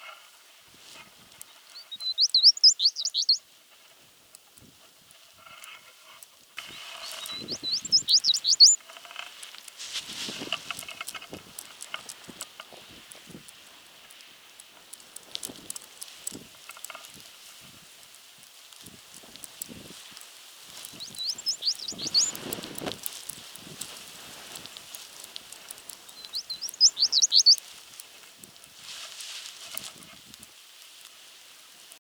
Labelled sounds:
Smith's Longspur (Calcarius pictus)
- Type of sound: song